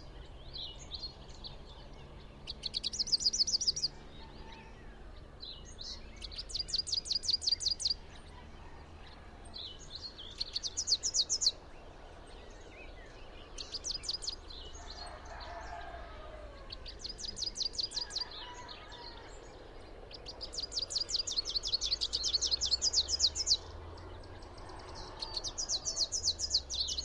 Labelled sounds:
Rufous-capped Warbler (Basileuterus rufifrons)
- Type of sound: song